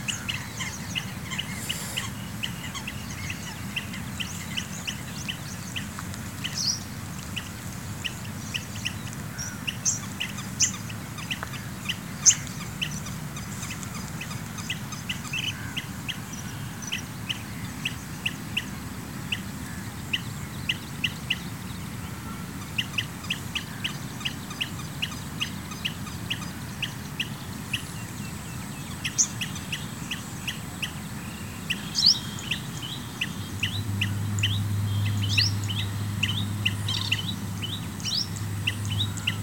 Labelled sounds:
Blue-tailed Bee-eater (Merops philippinus)